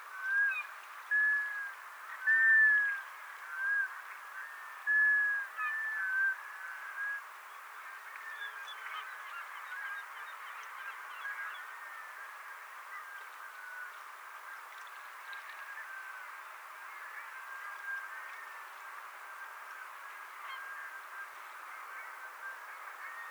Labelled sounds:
Black Scoter (Melanitta americana)
- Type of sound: song